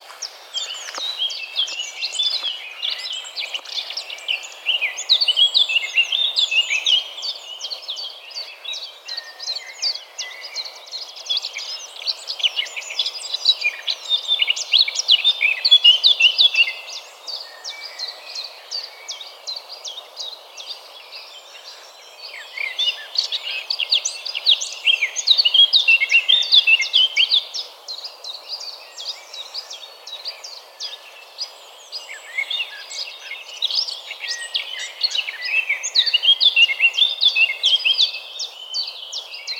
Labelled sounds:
Eurasian Blackcap (Sylvia atricapilla)
- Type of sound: song
- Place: Augsburg, Siebentischwald, Alte Schiessheide, Germany
- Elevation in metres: 500
- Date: 2014-05-10 07:30
- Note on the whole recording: on a little heath in mixed forest